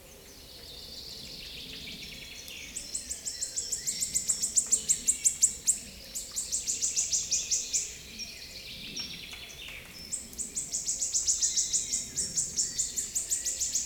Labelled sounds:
Wood Warbler (Phylloscopus sibilatrix)